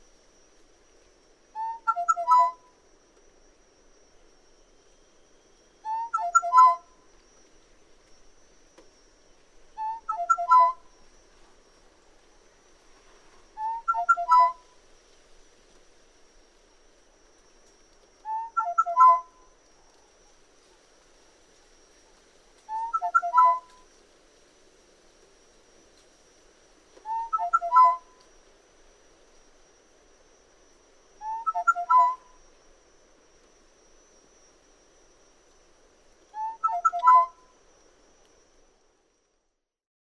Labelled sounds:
Tropical Boubou (Laniarius major)
- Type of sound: song